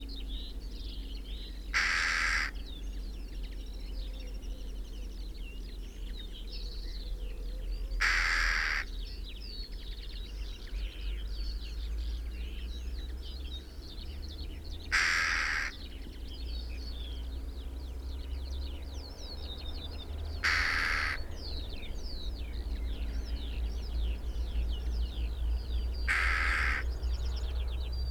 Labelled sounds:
Western Jackdaw (Coloeus monedula)
- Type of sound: call
- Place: Ryedale District (near West Lutton), North Yorkshire, England, United Kingdom
- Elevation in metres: 110
- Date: 2017-05-26 06:44